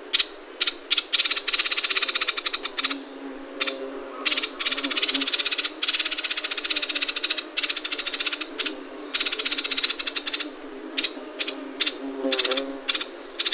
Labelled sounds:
Dark-fronted Babbler (Dumetia atriceps)
- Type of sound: call